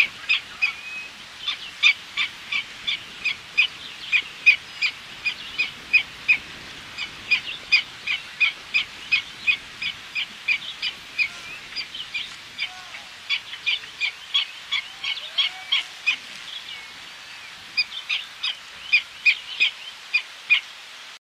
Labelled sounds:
Greater Yellowlegs (Tringa melanoleuca)
- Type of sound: call